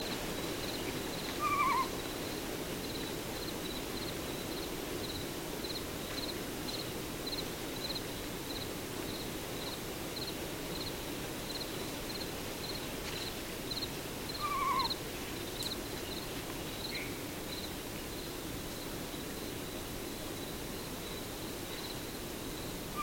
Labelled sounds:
Western Screech Owl (Megascops kennicottii)
- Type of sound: begging call, call
- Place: Rubio Canyon, Altadena, San Gabriel Mountains, Los Angeles County, California, United States
- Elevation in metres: 550
- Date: 2016-04-27 20:22